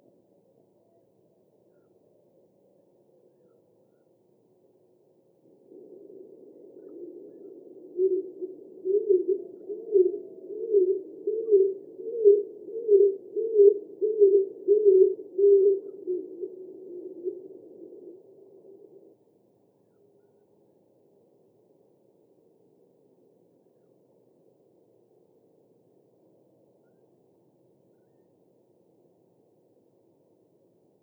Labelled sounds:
Stock Dove (Columba oenas)
- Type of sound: song